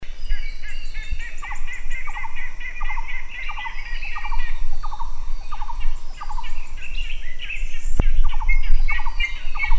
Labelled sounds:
White-throated Bulbul (Alophoixus flaveolus)
- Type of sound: call
- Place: Digboi Oilfields, Assam, India
- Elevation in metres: 240
- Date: 2011-04-09 09:30